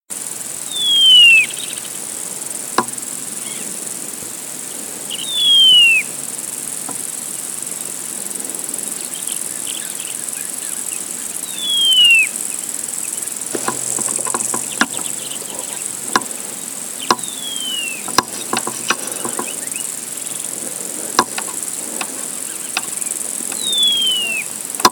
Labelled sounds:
Eastern Long-billed Lark (Certhilauda semitorquata)
- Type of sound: call
- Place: Katkop rante, Katop, Cradock, Eastern Cape, South Africa
- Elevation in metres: 1100
- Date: 2016-10-19 11:30